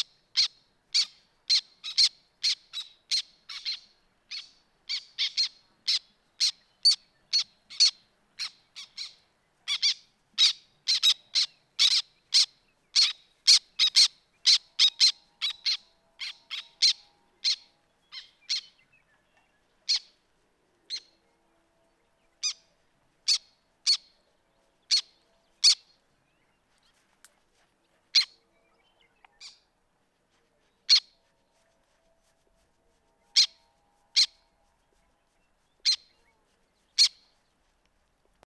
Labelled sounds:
Black Tern (Chlidonias niger)
- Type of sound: call